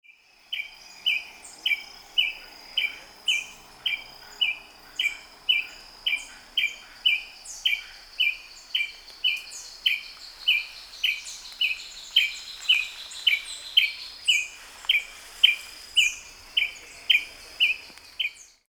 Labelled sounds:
Ruby-crowned Tanager (Tachyphonus coronatus)
- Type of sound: canto
- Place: Rota do Lagarto, Brazil
- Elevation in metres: 1205
- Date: 2019-11-02 16:55